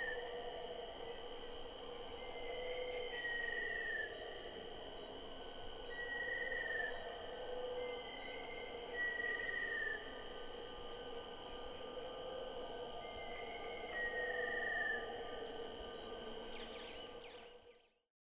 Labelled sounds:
Little Tinamou (Crypturellus soui)
- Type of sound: song